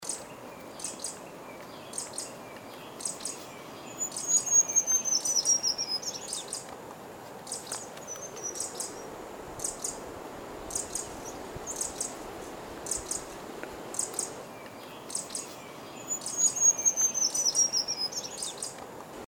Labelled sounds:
Bluish Flowerpiercer (Diglossa caerulescens)
- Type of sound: song
- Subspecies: saturata
- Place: Planada de las Diglossas, Colombia
- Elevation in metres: 2000
- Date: 2021-01-18 13:00